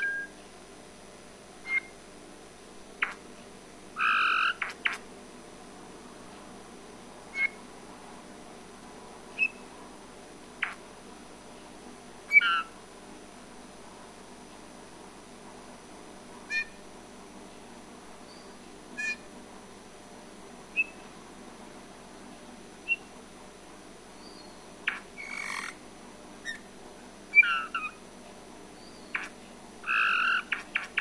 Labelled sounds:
Eurasian Bullfinch (Pyrrhula pyrrhula)